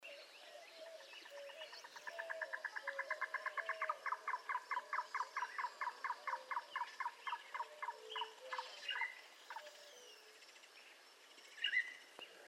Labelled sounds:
Yellow-billed Cuckoo (Coccyzus americanus)
- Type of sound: call
- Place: Alamos, Sonora, Mexico
- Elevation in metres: 400
- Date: 2018-07-21 18:25
- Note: C. c. occidentalis of some authors; population listed as Threatened in U.S.; one call from a distant bird; Rancho El Palmar road